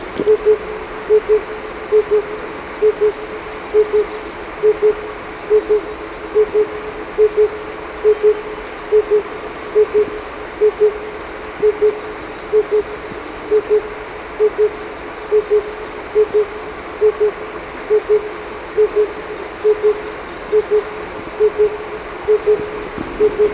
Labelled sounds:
Oriental Cuckoo (Cuculus optatus)
- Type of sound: song
- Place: Bol'shaya Rechka, Irkutsky District, Irkutskaya oblast', Russian Federation
- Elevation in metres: 460
- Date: 2019-06-18 11:00